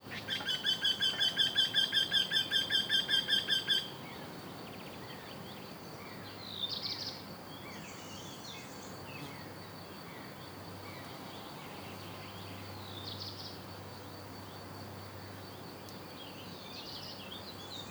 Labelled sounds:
Eurasian Wryneck (Jynx torquilla)
- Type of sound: song
- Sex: male
- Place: Arrondissement de Villefranche-sur-Saône (near Cours), Rhône, Auvergne-Rhône-Alpes, France
- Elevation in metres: 700
- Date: 2023-06-06 12:00